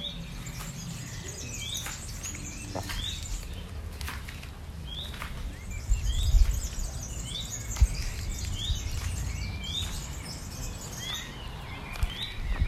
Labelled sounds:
Common Redstart (Phoenicurus phoenicurus)
- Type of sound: call